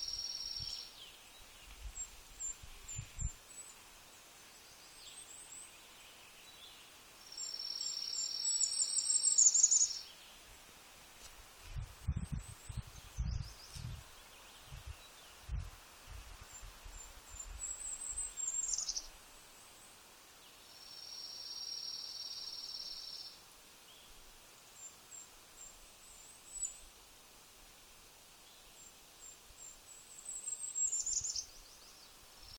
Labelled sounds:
Golden-crowned Kinglet (Regulus satrapa)
- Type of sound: song